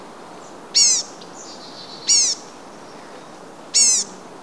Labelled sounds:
Blue-grey Gnatcatcher (Polioptila caerulea)
- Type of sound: call
- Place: United States Shad Landing State Park, MD, United States